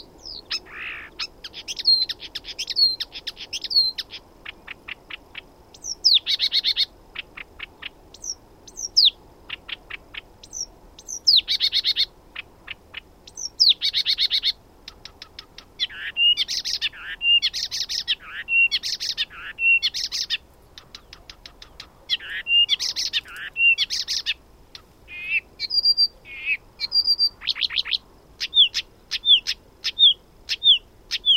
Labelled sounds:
Blyth's Reed Warbler (Acrocephalus dumetorum)
- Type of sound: song